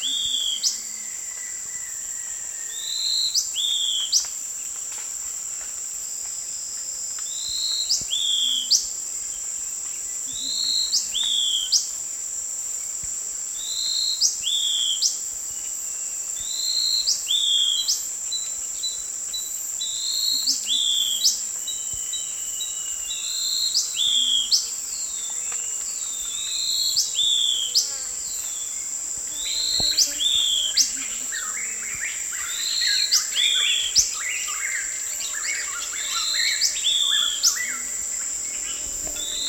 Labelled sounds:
Yellow-breasted Boatbill (Machaerirhynchus flaviventer)
- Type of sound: song